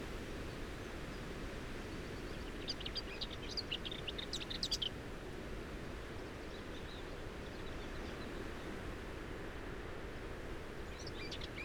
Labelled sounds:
Lesser Whitethroat (Curruca curruca)
- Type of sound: song
- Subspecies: curruca
- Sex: male
- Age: adult
- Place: Ryedale District (near Helperthorpe), North Yorkshire, England, United Kingdom
- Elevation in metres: 80
- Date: 2020-05-23 08:04